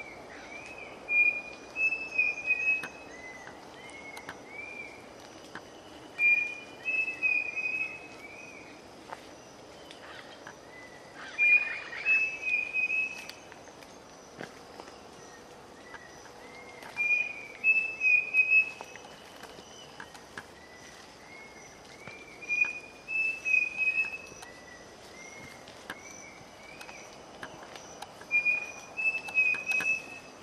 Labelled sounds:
Pavonine Cuckoo (Dromococcyx pavoninus)
- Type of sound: song